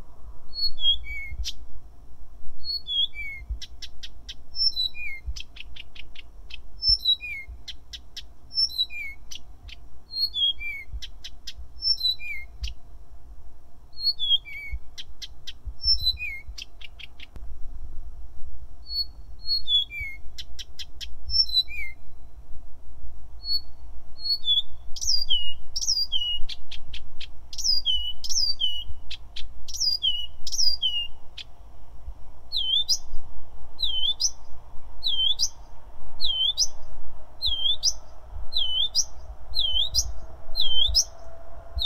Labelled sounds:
Blyth's Reed Warbler (Acrocephalus dumetorum)